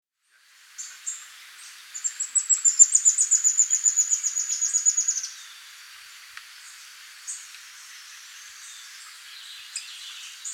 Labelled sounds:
Ash-browed Spinetail (Cranioleuca curtata)
- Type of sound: song
- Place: RNA Reinita Cielo Azul, San Vicente de Chucurí, Santander, Colombia, 1900m, N
- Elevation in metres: 1900
- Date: 2011-01-31 10:30